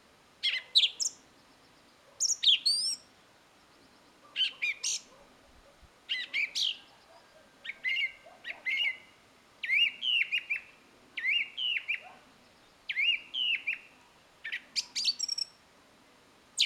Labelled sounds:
Song Thrush (Turdus philomelos)
- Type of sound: song